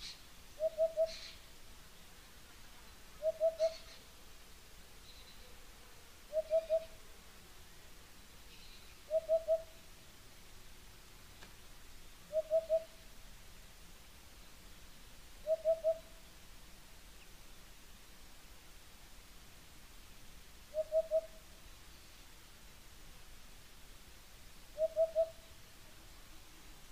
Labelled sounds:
Lesser Kestrel (Falco naumanni)